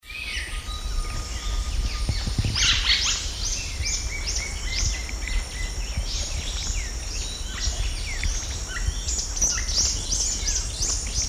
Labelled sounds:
Rufous-tailed Stipplethroat (Epinecrophylla erythrura)
- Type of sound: song
- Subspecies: erythrura
- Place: Orellana: 'Maxus' road km 37 (27 km SSE Pompeya), Ecuador
- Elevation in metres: 250
- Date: 1994-07-17